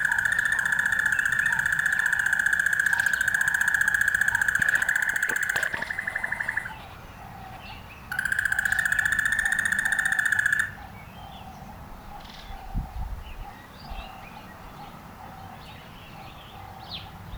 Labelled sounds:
Crested Barbet (Trachyphonus vaillantii)
- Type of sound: call